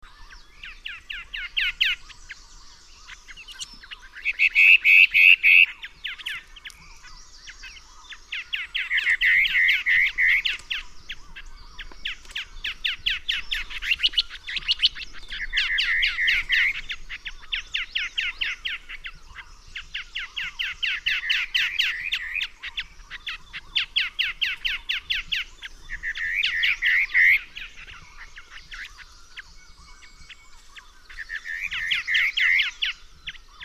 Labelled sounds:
Spot-breasted Parrotbill (Paradoxornis guttaticollis)
- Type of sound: call?
- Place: Murlen National Park, Mizoram, India
- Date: 2006-03-03